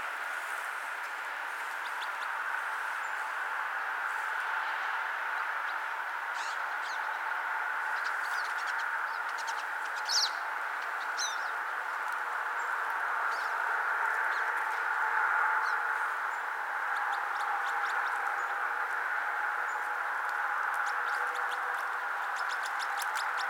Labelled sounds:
Red Crossbill (Loxia curvirostra)
- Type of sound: call